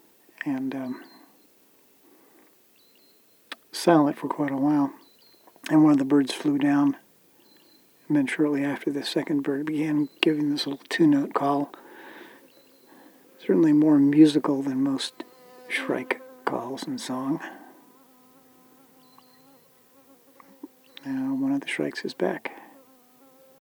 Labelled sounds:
Loggerhead Shrike (Lanius ludovicianus)
- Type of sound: song